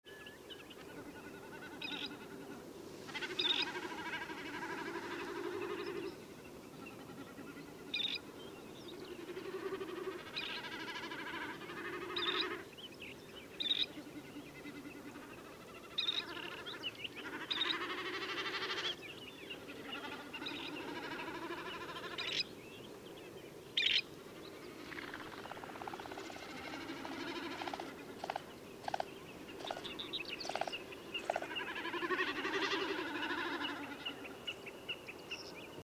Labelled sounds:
Grey Partridge (Perdix perdix)
- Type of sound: song
- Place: Timaden. Årebolet, Tibro, Västergötland, Sweden
- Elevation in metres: 110
- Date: 2011-04-26 21:43
- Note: Song and vingbeats